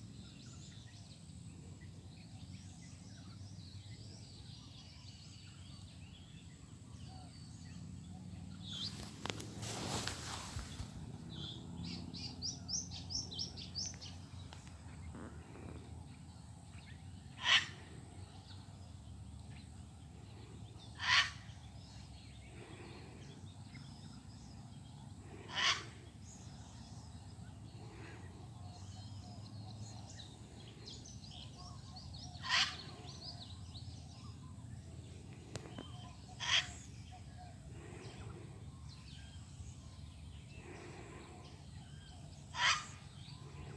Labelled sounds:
Sulphur-crested Cockatoo (Cacatua galerita)
- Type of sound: call